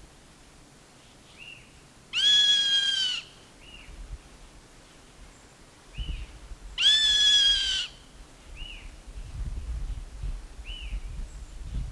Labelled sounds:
White-throated Hawk (Buteo albigula)
- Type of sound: call